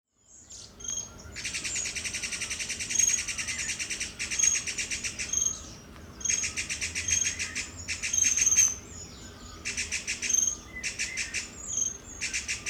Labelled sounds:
Rufous Sibia (Heterophasia capistrata)
- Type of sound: call
- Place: Shivapuri National Park, Kathmandu, Bagmati Province, Nepal
- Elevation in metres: 2400
- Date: 2023-03-14 09:30